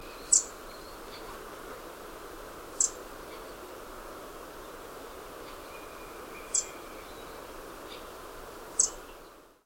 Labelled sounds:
Eurasian Wren (Troglodytes troglodytes)
- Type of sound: alarm call
- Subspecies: koenigi
- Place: Corte, Corsica, France
- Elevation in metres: 550
- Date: 2011-04-02 07:00